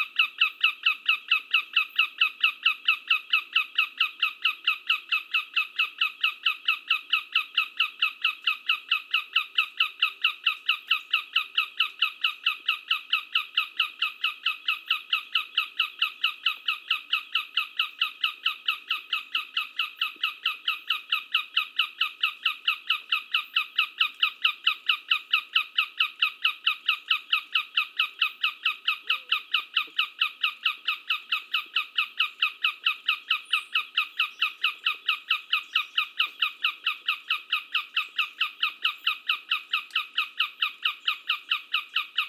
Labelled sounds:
Magdalena Tapaculo (Scytalopus rodriguezi)
- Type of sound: song